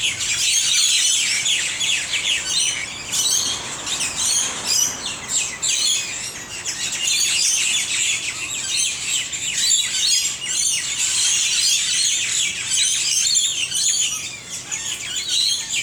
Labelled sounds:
Common Myna (Acridotheres tristis)